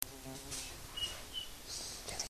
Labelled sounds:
Striped Cuckoo (Tapera naevia)
- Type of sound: song
- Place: Alto Cantagallos, San Vicente, Yariguies, Santander, 06°49N, 73°22W, Colombia
- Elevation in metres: 2400
- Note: Former mystery 943 / Pai-luiz 1524 and 1533